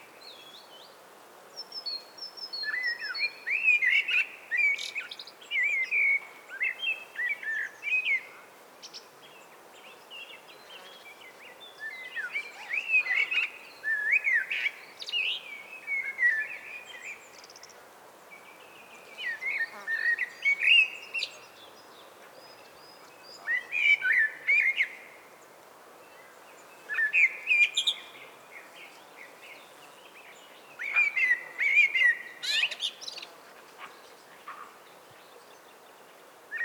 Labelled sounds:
Common Blackbird (Turdus merula)
- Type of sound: song